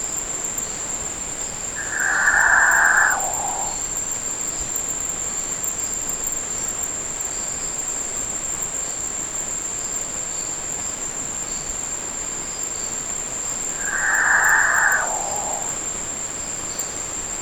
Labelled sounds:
Capuchinbird (Perissocephalus tricolor)
- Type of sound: call
- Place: Ducke Reserve, Manaus, Amazonas, Brazil
- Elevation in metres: 70
- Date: 2016-09-25 17:30